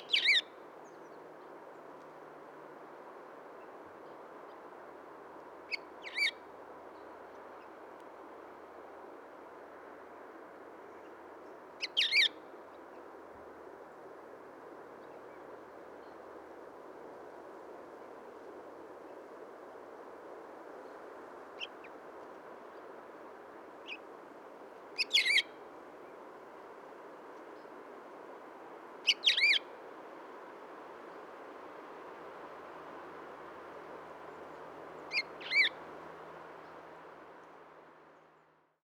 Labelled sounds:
Tenerife Blue Chaffinch (Fringilla teydea)
- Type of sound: call